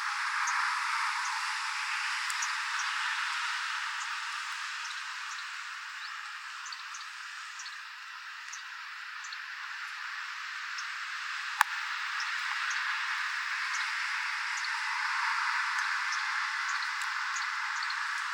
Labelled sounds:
Yellowhammer (Emberiza citrinella)